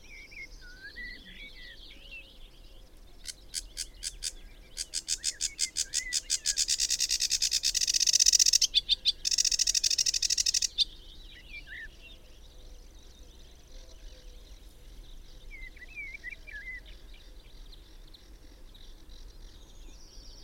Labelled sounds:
Sedge Warbler (Acrocephalus schoenobaenus)
- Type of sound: song